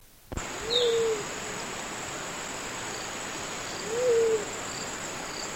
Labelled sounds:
White-bibbed Fruit Dove (Ptilinopus rivoli)
- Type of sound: song
- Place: Kai Besar, Indonesia
- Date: 1998-03-21
- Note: Previously published on AVoCet as AV5559. Certainty: slightly less than 100%. ID determined by: not specifically indicated; recordist normally sees birds recorded and indicates if any question. GPS: Estimate from Google Earth. Habitat: in tall trees along a riverbed in a scrubby area. narration sounds slow